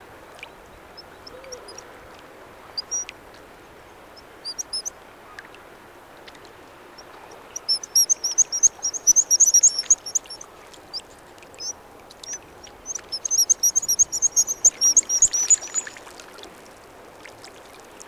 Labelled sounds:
Black Guillemot (Cepphus grylle)
- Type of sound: call
- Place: Colonsay, Scotland, United Kingdom
- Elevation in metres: 0
- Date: 1991-05-26 12:00
- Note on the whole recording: display small group on sea